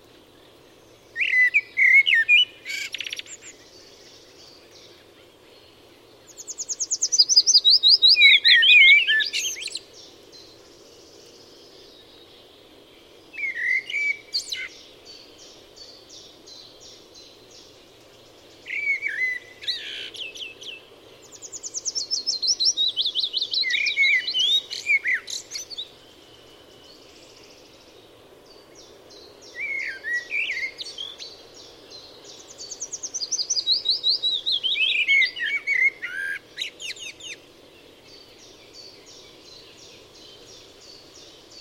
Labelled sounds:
Common Blackbird (Turdus merula)
- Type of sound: song